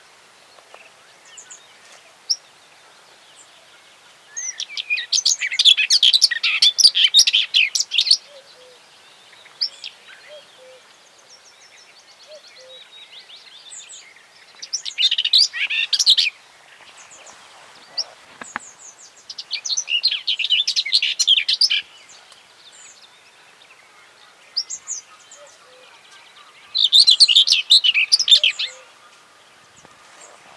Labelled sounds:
Common Whitethroat (Curruca communis)
- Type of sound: song